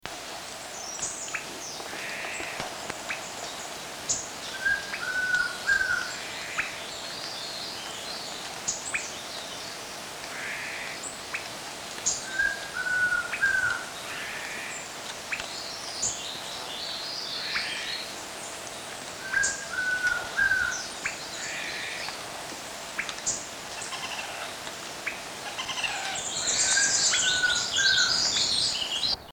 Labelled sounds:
Swainson's Thrush (Catharus ustulatus)
- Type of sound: call
- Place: Celica Mountains, 5 km from Celica, Ecuador
- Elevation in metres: 1920